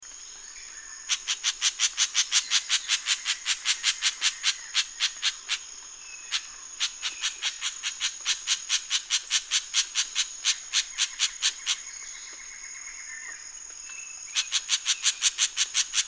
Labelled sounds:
Black-cheeked Ant Tanager (Habia atrimaxillaris)
- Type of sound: call
- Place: Las Esquinas Rainforest Lodge, Puntarenas, Costa Rica
- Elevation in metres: 100
- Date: 2011-02-07 07:20